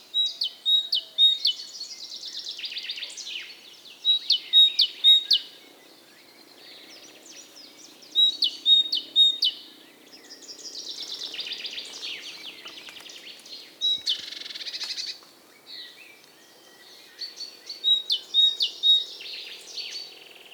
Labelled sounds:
Great Tit (Parus major)